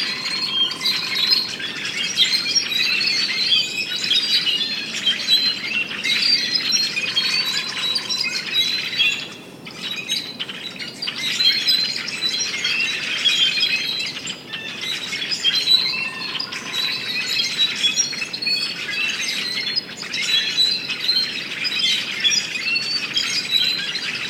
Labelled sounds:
Rusty Blackbird (Euphagus carolinus)